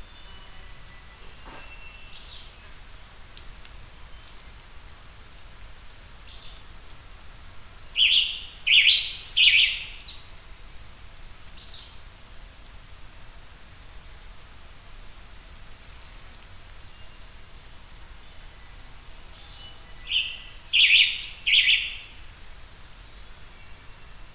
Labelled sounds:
Flame-colored Tanager (Piranga bidentata)